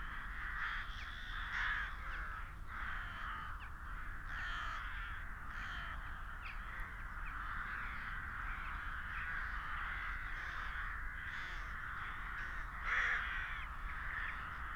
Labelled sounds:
Rook (Corvus frugilegus)